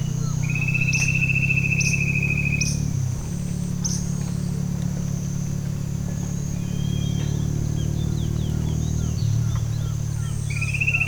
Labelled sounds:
Trilling Gnatwren (Ramphocaenus melanurus)
- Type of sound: song